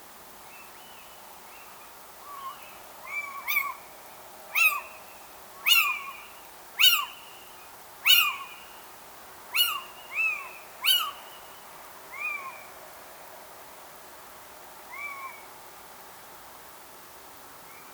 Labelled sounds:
Little Owl (Athene noctua)